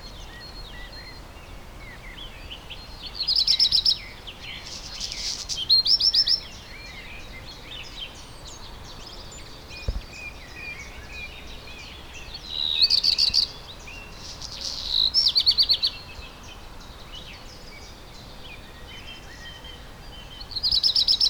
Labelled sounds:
Black Redstart (Phoenicurus ochruros)
- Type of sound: song